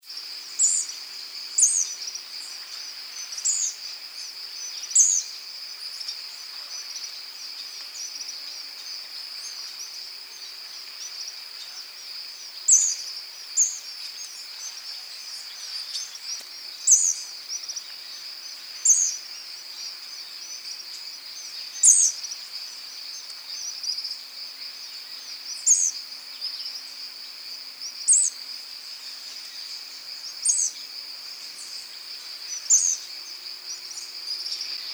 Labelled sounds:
Variegated Flycatcher (Empidonomus varius)
- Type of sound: call
- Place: Ponta Negra, Manaus, Amazonas State, Brazil
- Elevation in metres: 30
- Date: 1998-12-22 16:38
- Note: Grounds of Hotel Tropical - hawking for insects